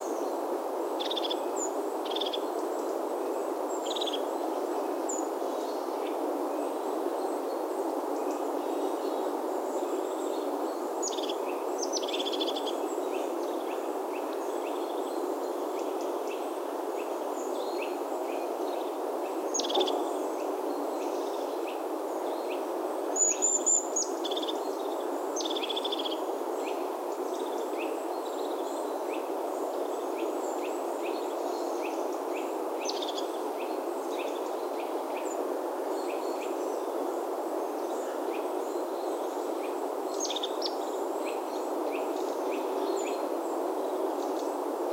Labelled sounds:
European Crested Tit (Lophophanes cristatus)
- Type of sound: alarm call
- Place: Siebentischwald, Augsburg, Bavarian Swabia, Bavaria, Germany
- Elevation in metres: 500
- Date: 2014-08-25 08:30